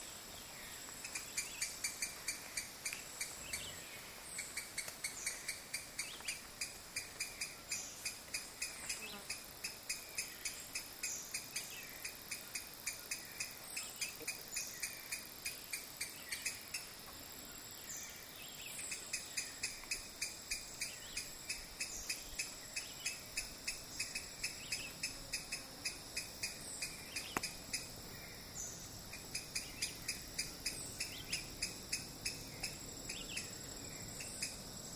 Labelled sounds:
Helmeted Pygmy Tyrant (Lophotriccus galeatus)
- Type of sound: song
- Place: Reserve Naturelle Regionale Tresor, Roura, French Guiana
- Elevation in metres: 240
- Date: 2012-09-26 07:27
- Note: Distance to mic. 5m. Directly overhead in vine tangle at roadside